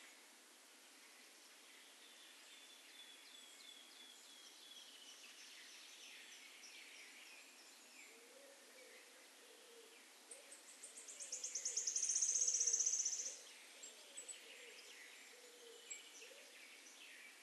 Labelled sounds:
Greater Spotted Eagle (Clanga clanga)
- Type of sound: call